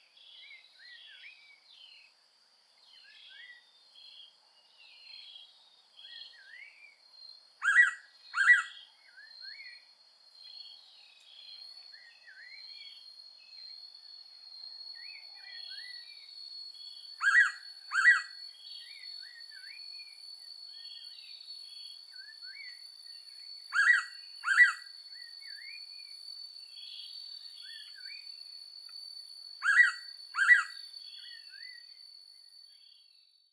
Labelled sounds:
Blue-winged Pitta (Pitta moluccensis)
- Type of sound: song